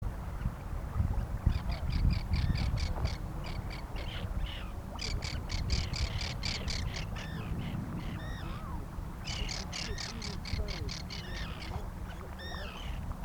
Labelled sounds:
Common Tern (Sterna hirundo)
- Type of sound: flight call
- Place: Tonya Avangardnaya, Kamyzyaksky District, Astrakhan Oblast, Russian Federation
- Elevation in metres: -30
- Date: 2023-09-09 08:00